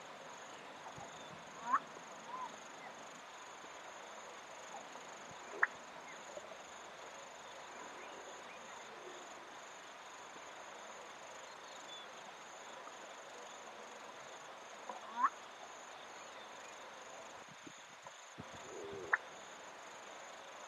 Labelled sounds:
Black-bellied Bustard (Lissotis melanogaster)
- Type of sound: display call
- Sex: male
- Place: Choma, Choma, Southern Province, Zambia
- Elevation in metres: 1400
- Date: 2016-12-14 15:30
- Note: A male seen and recorded while standing on a mound and displaying. The second note in the two note sequence sounds like a cork popping. Interval between the calls was shortened